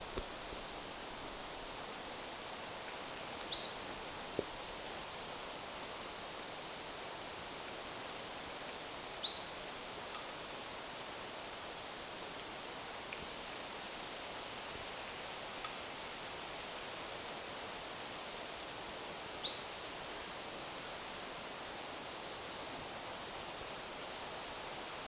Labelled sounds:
Cordilleran Flycatcher (Empidonax occidentalis)
- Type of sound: song
- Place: Monarch, Cascade County, Montana, United States
- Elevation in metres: 1400
- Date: 2017-07-22 14:27
- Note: Amplified. High pass filter 6db